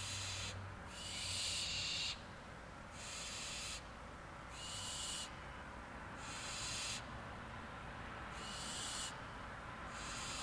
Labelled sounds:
Western Barn Owl (Tyto alba)